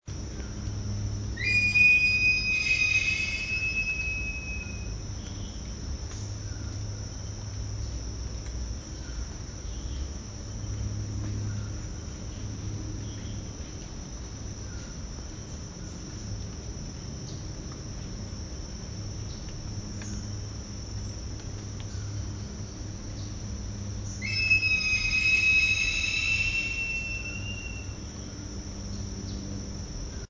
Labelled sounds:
Great Black Hawk (Buteogallus urubitinga)
- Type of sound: song
- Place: Teleférico, Rain Forest, Pococí, Limón Province, Costa Rica
- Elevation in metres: 420
- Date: 2017-11-24 09:30
- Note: Estaba al parecer alimentndose en el suelo. Luego se perchó en una ár